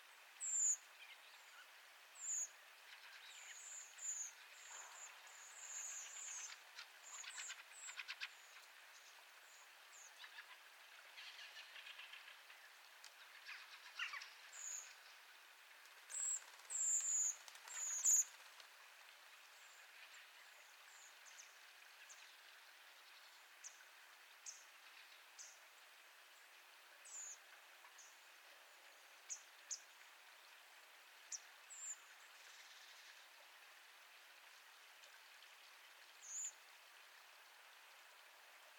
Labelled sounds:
Redwing (Turdus iliacus)
- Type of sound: call, flight call
- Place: Underhill Farm, Peak National Park, Staffordshire, England, United Kingdom
- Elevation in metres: 340
- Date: 2017-10-30 19:00
- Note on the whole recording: Flight calls during dawn descent